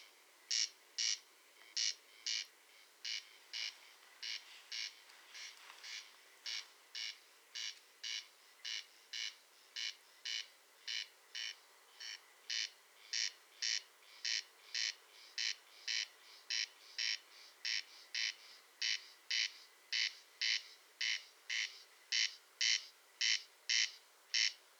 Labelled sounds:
Corn Crake (Crex crex)
- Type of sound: song